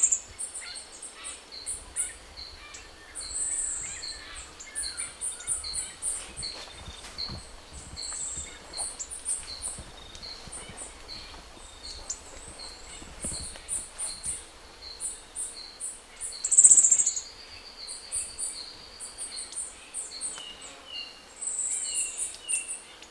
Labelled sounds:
Wedge-tailed Jery (Hartertula flavoviridis)
- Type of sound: call